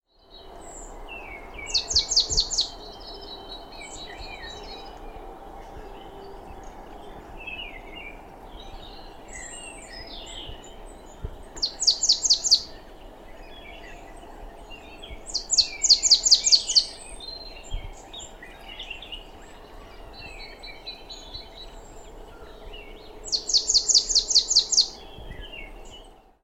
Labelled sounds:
Marsh Tit (Poecile palustris)
- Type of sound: song
- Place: Arrondissement de Pontivy (near Gueltas), Morbihan, Brittany, France
- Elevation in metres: 150
- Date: 2022-02-25 16:00